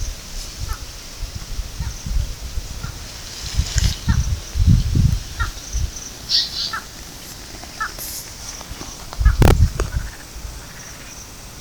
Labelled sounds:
Squacco Heron (Ardeola ralloides)
- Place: Damare Floodplains. River Benue (Near Jimeta), Adamawa, Nigeria
- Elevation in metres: 170
- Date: 2020-11-30 11:00